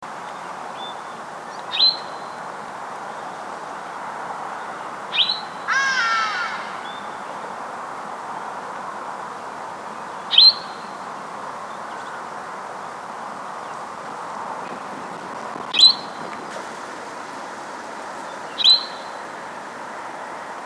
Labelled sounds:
Sombre Greenbul (Andropadus importunus)
- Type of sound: song
- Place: Kirstenbosch, Cape Town, South Africa
- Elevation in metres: 140
- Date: 2013-01-25 17:00